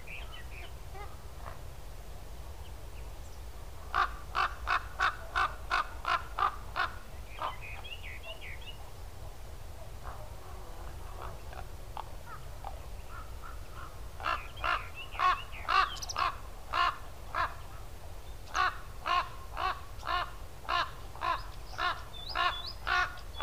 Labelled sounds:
Northern Raven (Corvus corax)
- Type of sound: song